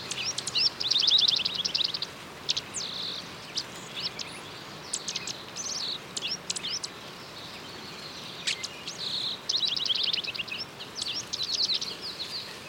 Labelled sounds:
Dark-eyed Junco (Junco hyemalis)